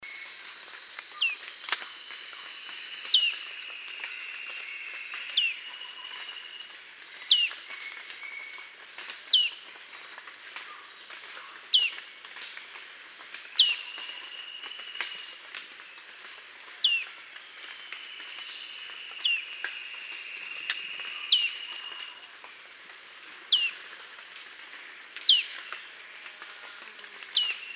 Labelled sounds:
Zimmer's Flatbill (Tolmomyias assimilis)
- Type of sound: song
- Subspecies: paraensis
- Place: Cristalino Jungle Lodge, MT, Brazil
- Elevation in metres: 260
- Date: 2003-11-26 05:38
- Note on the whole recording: terra firme forest - in emergent